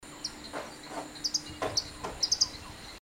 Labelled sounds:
Olive-backed Sunbird (Cinnyris jugularis)
- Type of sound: flight call
- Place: Manus Island, Admiralty Islands, Bismarck Archipelago, Papua New Guinea
- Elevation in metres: 200
- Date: 2008-09-06 15:00
- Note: male calling in flight